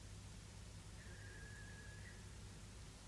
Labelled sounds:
Eurasian Curlew (Numenius arquata)
- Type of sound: nocturnal flight call
- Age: adult
- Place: Pléhédel, Côtes-d'Armor, Bretagne, France
- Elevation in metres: 100
- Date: 2020-06-27 01:00